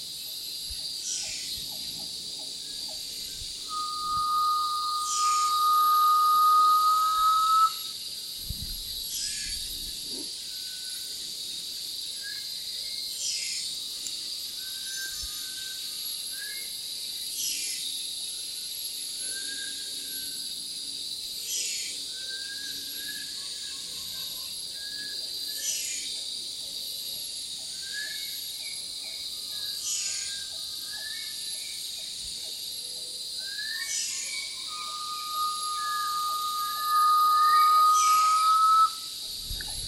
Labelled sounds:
Black-crowned Pitta (Erythropitta ussheri)
- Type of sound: song